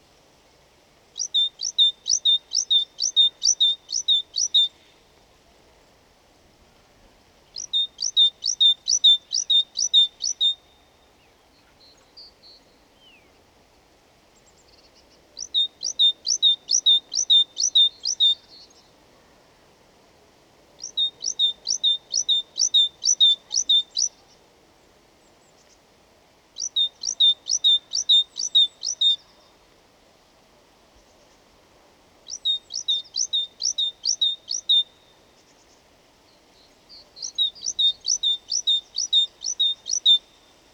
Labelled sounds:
Great Tit (Parus major)
- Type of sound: song